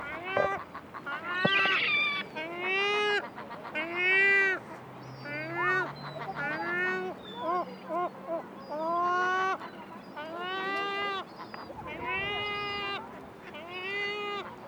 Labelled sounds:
Lesser Black-backed Gull (Larus fuscus)
- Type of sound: alarm call, call, flight call
- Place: Reykjavík, Capital Region, Iceland
- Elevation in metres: 40
- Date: 2018-08-17 07:30